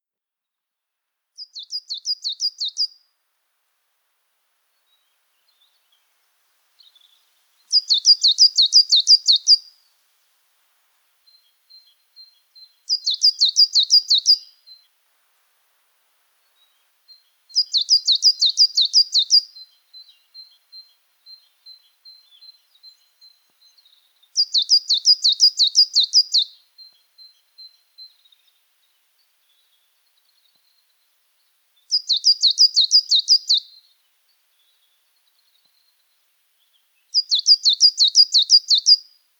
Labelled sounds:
Coal Tit (Periparus ater)
- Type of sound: song
- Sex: male
- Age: adult
- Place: Vierhouterbosch, Netherlands
- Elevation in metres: 70
- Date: 2020-05-05 08:35